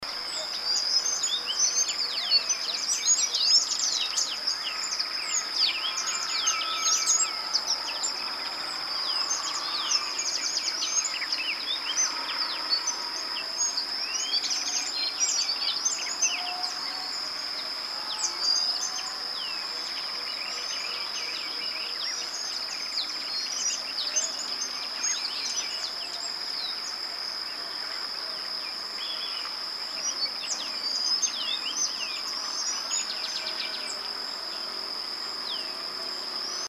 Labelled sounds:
Papyrus Canary (Crithagra koliensis)
- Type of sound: song
- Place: Hippo Point, Kisumu, Kisumu County, Kenya
- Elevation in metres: 1100
- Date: 2018-11-25 07:29